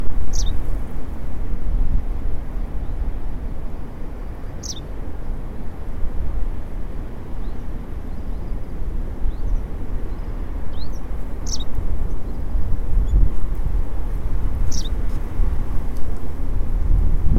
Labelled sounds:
Berthelot's Pipit (Anthus berthelotii)
- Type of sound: call
- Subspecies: berthelotii
- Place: Punta del Hidalgo (La Laguna), Tenerife, Canary Islands, Spain
- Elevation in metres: 20
- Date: 2023-01-04 14:30